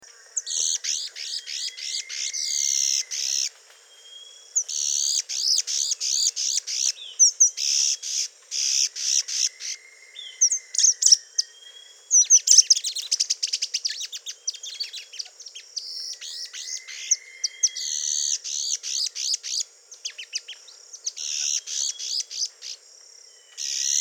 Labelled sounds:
White-eyed Stipplethroat (Epinecrophylla leucophthalma)
- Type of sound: call
- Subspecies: sordida
- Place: Cristalino Jungle Lodge, MT, Brazil
- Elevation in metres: 250
- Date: 2009-08-16 15:10
- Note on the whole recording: calls from a family group